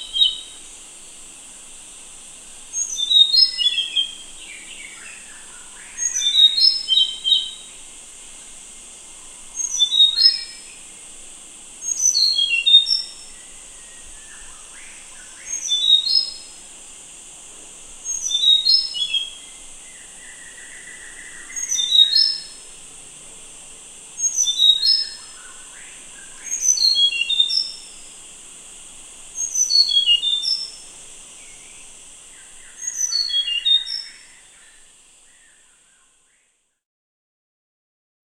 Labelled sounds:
Hainan Blue Flycatcher (Cyornis hainanus)
- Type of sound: song